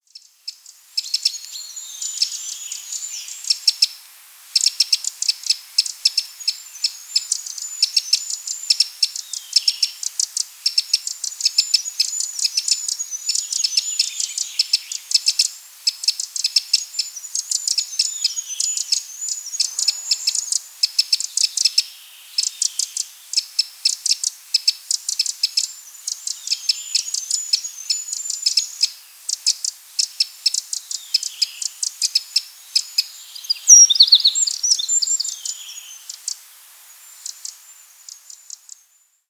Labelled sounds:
Eurasian Wren (Troglodytes troglodytes)
- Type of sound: call
- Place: Levanger, Levanger, Nord-Trøndelag, Norway
- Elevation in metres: 20
- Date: 2015-05-05 06:00